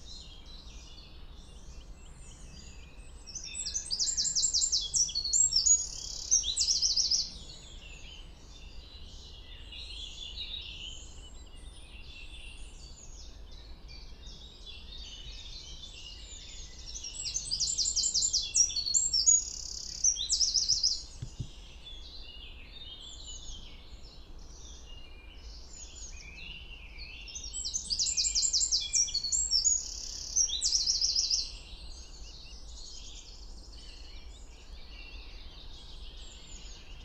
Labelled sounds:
Eurasian Wren (Troglodytes troglodytes)
- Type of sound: song